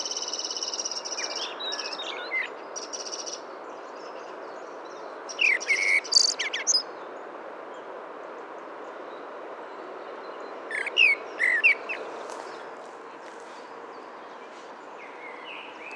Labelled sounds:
Common Blackbird (Turdus merula)
- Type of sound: song